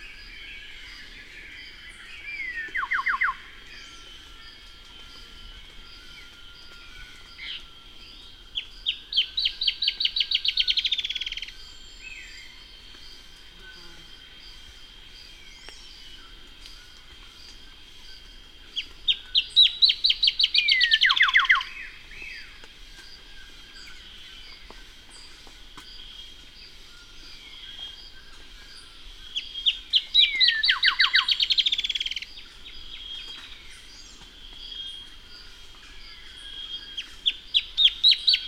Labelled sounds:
Striated Antbird (Drymophila devillei)
- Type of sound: song